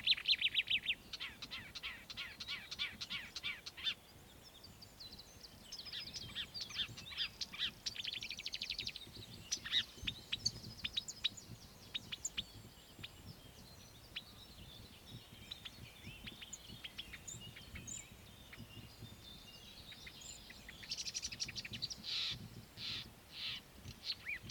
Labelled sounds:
Marsh Warbler (Acrocephalus palustris)
- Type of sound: song